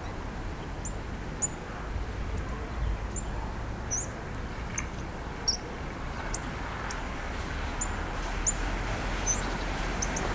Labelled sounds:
Hawfinch (Coccothraustes coccothraustes)
- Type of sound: song